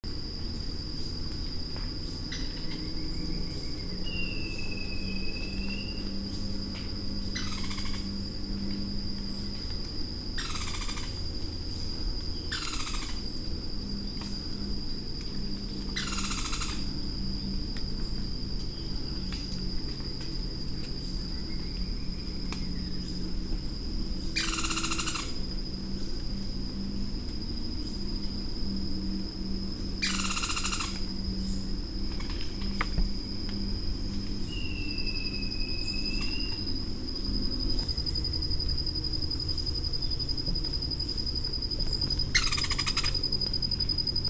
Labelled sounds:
Sepia-capped Flycatcher (Leptopogon amaurocephalus)
- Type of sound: song
- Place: Ubatuba, SP. Folha Seca, Brazil
- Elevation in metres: 10
- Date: 2002-06-11 08:30